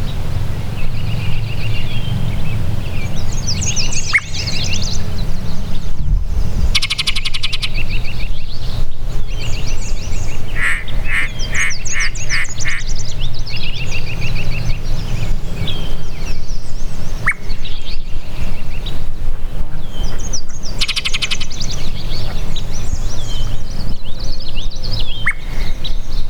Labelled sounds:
Yellow-breasted Chat (Icteria virens)